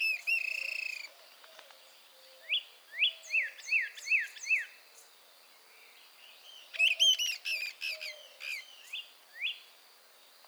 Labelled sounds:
Dusky-capped Flycatcher (Myiarchus tuberculifer)
- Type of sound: call